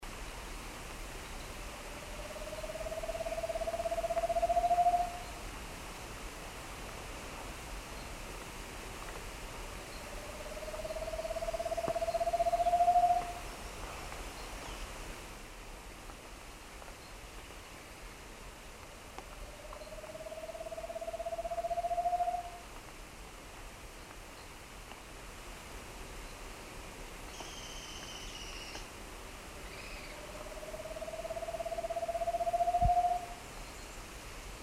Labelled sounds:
Undulated Antpitta (Grallaria squamigera)
- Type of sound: Song
- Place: Finca Yerbabuenal (sobre Toche), canon del rio Toche, Tolima, Colombia
- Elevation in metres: 2400
- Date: 1998-06-22 14:32